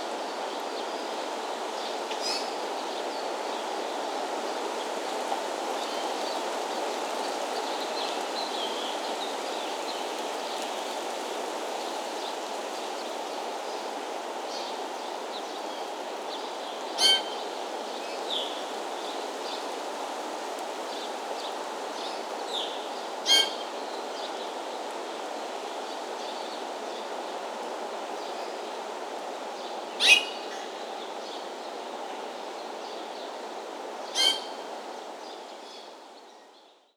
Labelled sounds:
Iiwi (Drepanis coccinea)
- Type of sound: call